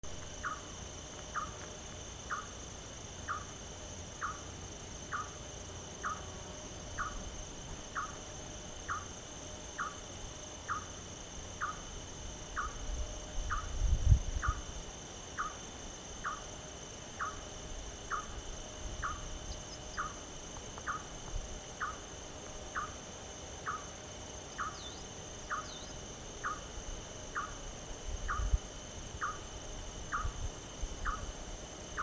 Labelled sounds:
Band-tailed Nighthawk (Nyctiprogne leucopyga)
- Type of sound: song
- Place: vereda El Delirio, Orocue, Casanare, Colombia
- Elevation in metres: 130
- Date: 2012-01-26 18:10